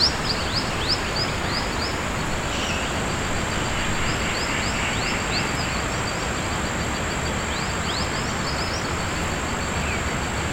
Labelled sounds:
Scarlet Minivet (Pericrocotus speciosus)
- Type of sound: call